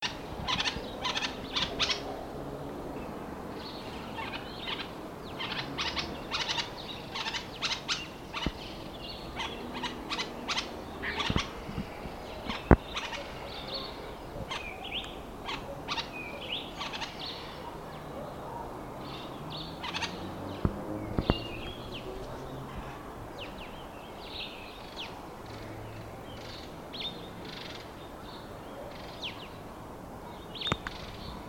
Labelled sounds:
African Red-eyed Bulbul (Pycnonotus nigricans)
- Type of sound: call
- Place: Fleurdal, Bloemfontein, Free State, South Africa
- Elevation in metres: 1400
- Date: 2020-07-15 17:00